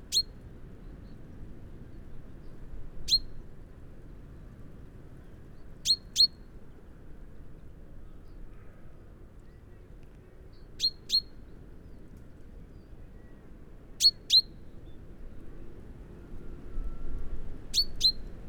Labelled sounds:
Common Chaffinch (Fringilla coelebs)